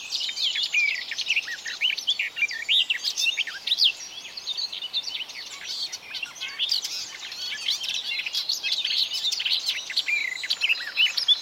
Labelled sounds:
Garden Warbler (Sylvia borin)
- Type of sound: song